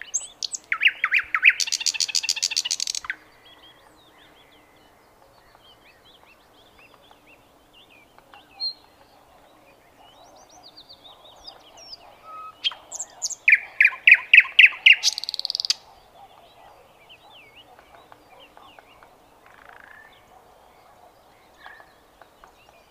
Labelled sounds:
Thrush Nightingale (Luscinia luscinia)
- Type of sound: song